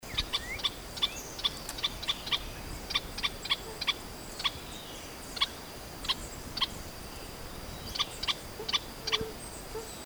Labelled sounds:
Bahia Spinetail (Synallaxis cinerea)
- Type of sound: song
- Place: Serra das Lontras National Park, Arataca, Bahia, Brazil
- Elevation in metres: 700
- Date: 2009-02-28 08:30
- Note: In edge of forest area with a predominance of terrestrial ferns